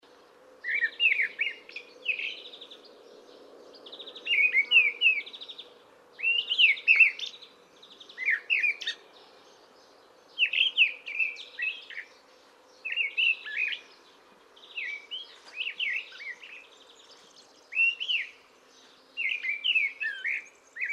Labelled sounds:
Mistle Thrush (Turdus viscivorus)
- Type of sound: song
- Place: Albatàrrec, El Segrià, Catalunya, Spain
- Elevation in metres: 150
- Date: 2019-03-24 13:00